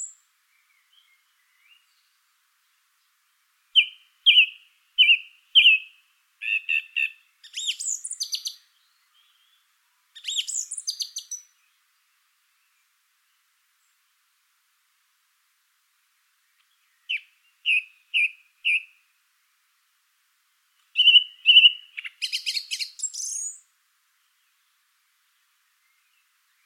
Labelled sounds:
Song Thrush (Turdus philomelos)
- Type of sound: song